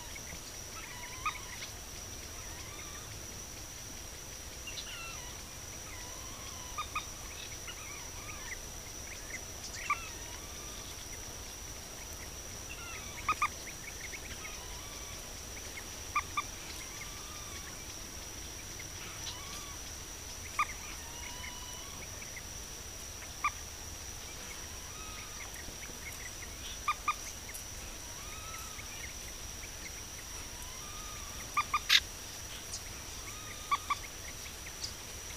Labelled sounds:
Common Moorhen (Gallinula chloropus)
- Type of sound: call